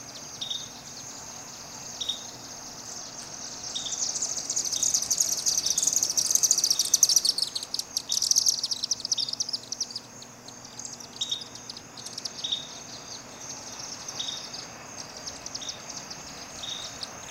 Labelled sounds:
Chimney Swift (Chaetura pelagica)
- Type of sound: call